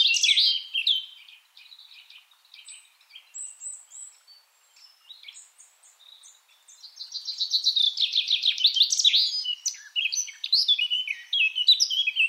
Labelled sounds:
Eurasian Blackcap (Sylvia atricapilla)
- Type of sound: song